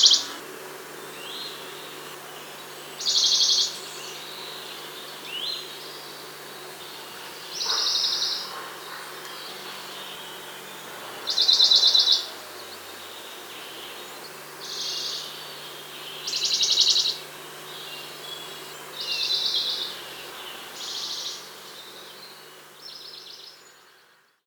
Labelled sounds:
Western Bonelli's Warbler (Phylloscopus bonelli)
- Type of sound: song